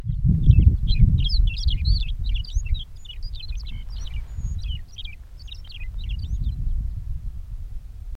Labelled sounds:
Thick-billed Longspur (Rhynchophanes mccownii)
- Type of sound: song
- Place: Kevin Rim, Toole County, Montana, United States
- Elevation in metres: 1200
- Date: 2014-06-15 10:00